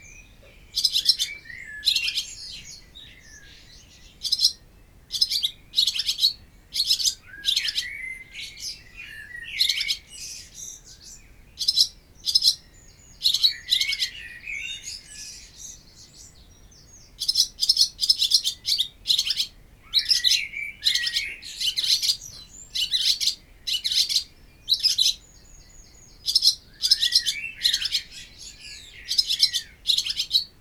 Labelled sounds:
Barn Swallow (Hirundo rustica)
- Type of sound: song